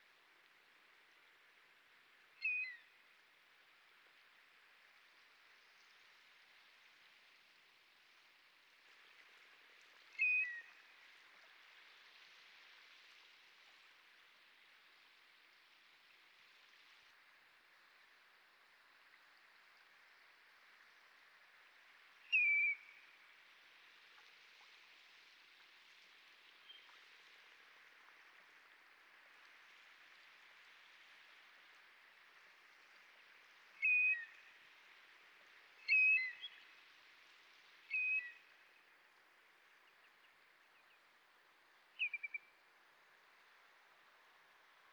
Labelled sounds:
Common Redshank (Tringa totanus)
- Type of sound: call